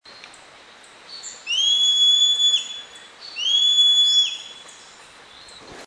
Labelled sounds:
Mantled Hawk (Pseudastur polionotus)
- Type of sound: call
- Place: Boa Nova, Wet Forest, state of Bahia, Brazil
- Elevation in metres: 825
- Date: 2009-11-27